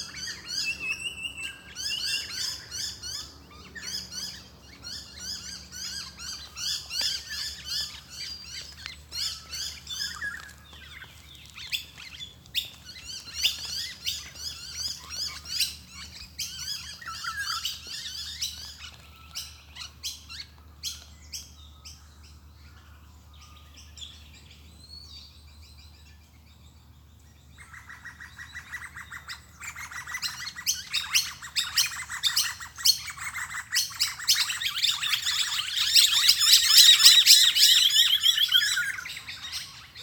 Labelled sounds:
Noisy Miner (Manorina melanocephala)
- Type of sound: call